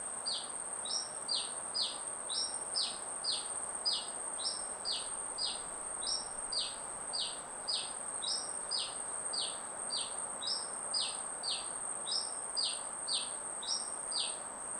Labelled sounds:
Brown-throated Sunbird (Anthreptes malacensis)
- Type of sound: song
- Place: Peninsular Malaysia (near Tanjung Karang), Selangor, Malaysia
- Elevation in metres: 0
- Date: 2020-03-22 15:00
- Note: The bird take this period for each repetition of the song